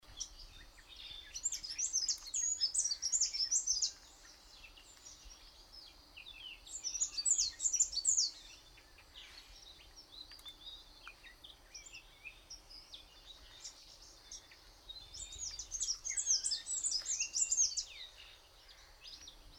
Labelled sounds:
Crimson-backed Sunbird (Leptocoma minima)
- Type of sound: song
- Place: Betki-Khandola, North Goa, Goa, India
- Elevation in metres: 50
- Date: 2015-10-25 10:00